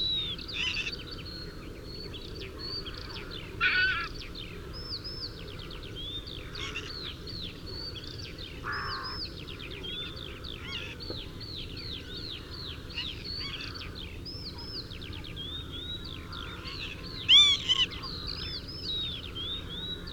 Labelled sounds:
Northern Lapwing (Vanellus vanellus)